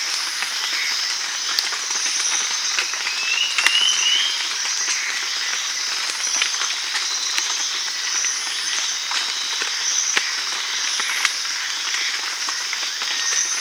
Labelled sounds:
Olivaceous Flatbill (Rhynchocyclus olivaceus)
- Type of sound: song